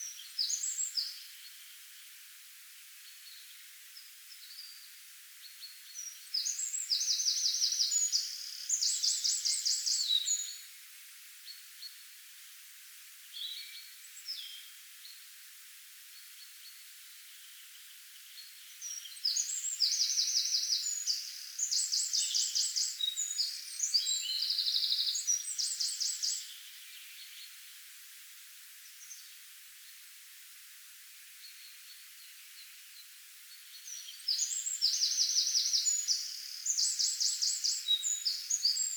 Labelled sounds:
Eurasian Wren (Troglodytes troglodytes)
- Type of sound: song